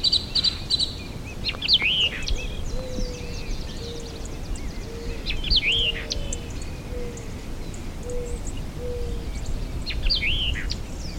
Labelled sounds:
White-eyed Vireo (Vireo griseus)
- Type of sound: song